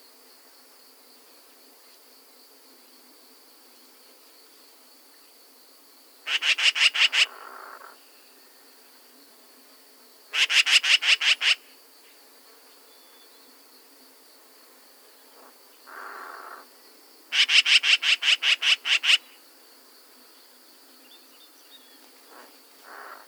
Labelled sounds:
Yellow-billed Magpie (Pica nuttalli)
- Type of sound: call